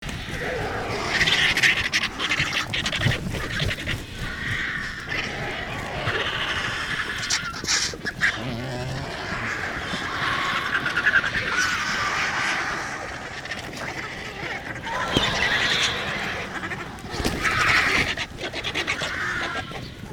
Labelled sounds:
Griffon Vulture (Gyps fulvus)
- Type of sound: curée
- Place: Saint-May, Drome, Rhone-Alpes, France
- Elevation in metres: 750
- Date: 2013-04-23 17:00